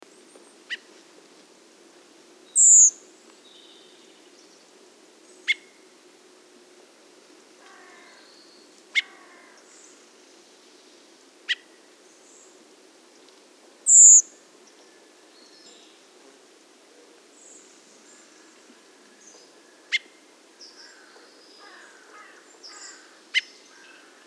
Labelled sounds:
Redwing (Turdus iliacus)
- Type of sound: call, flight call
- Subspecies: iliacus
- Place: Forêt de Sénart (near Draveil), Essonne, Île-de-France, France
- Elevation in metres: 90
- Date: 2006-10-27 10:00
- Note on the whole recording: A bird perched, alternating the low-pitched call, usually uttered perched, and the high-pitched, usually uttered in flight